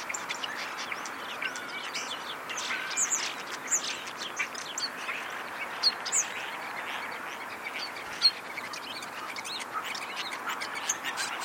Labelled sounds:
Common Starling (Sturnus vulgaris)
- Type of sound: song